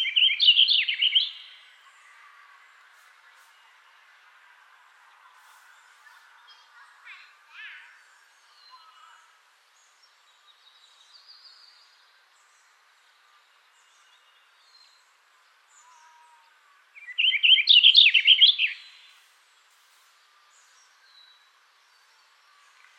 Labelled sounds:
Purple Finch (Haemorhous purpureus)
- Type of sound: song